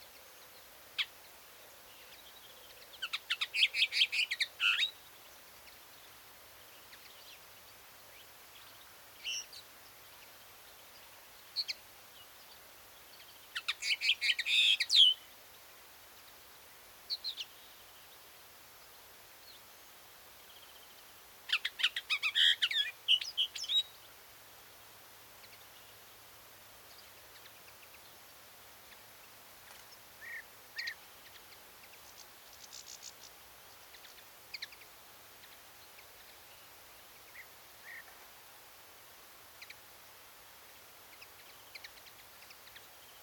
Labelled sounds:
Common Linnet (Linaria cannabina)
- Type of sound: song